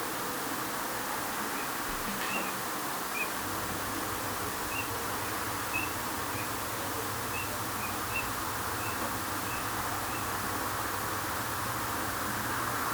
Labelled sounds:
Eurasian Teal (Anas crecca)
- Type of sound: nocturnal flight call
- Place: Cuenca Alta del Manzanares (near Soto del Real), Madrid, Comunidad de Madrid, Spain
- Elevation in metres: 950
- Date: 2022-03-23 01:30